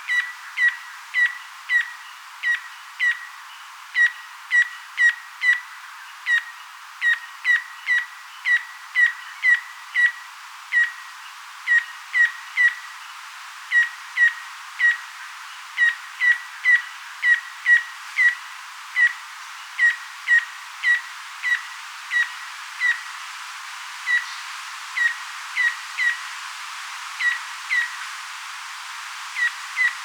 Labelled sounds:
Green-backed Camaroptera (Camaroptera brachyura)
- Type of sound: call